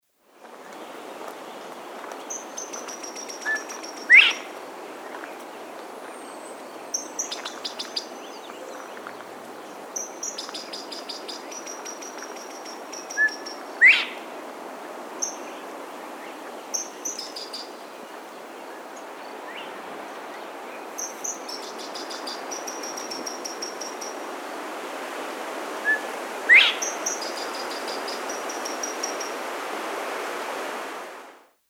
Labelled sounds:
Northern Bobwhite (Colinus virginianus)
- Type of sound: song
- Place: Edinburg, Hidalgo, Texas, United States
- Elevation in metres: 20
- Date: 2017-04-26 07:30
- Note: Natural song from an unseen bird (presumed male) from on or near ground in Prosopis-dominated open South Texas brushland